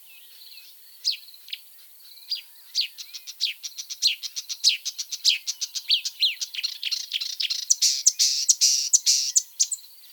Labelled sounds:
Marsh Warbler (Acrocephalus palustris)
- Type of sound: song